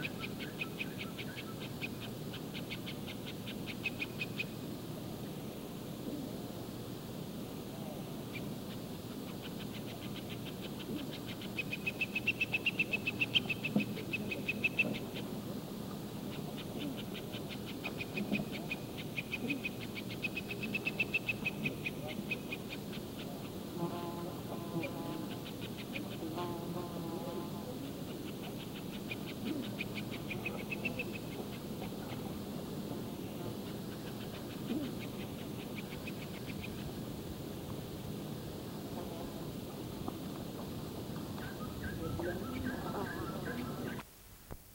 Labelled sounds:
Raja Shelduck (Radjah radjah)
- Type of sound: song